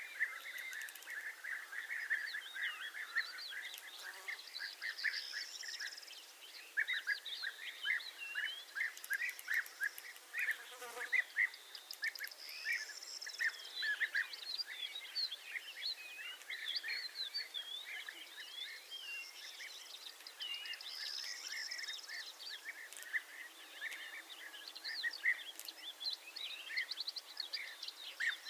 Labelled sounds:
European Bee-eater (Merops apiaster)